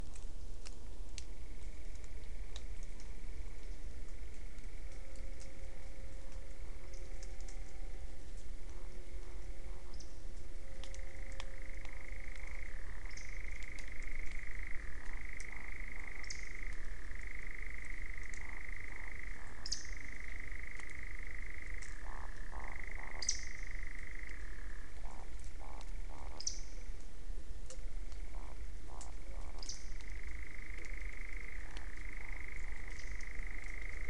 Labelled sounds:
Eurasian Woodcock (Scolopax rusticola)
- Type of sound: nocturnal flight call
- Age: adult
- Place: Bishops Wood, near Chipnall, Shropshire/Staffordshire, England, United Kingdom
- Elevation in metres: 140
- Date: 2021-05-16 03:30